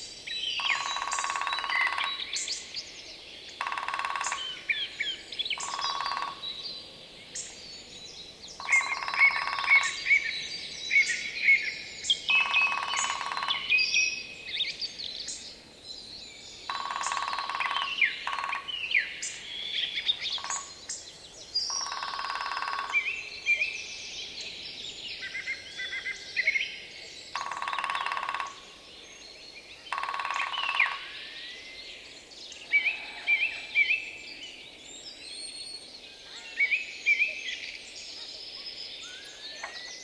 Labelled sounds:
Lesser Spotted Woodpecker (Dryobates minor)
- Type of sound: drumming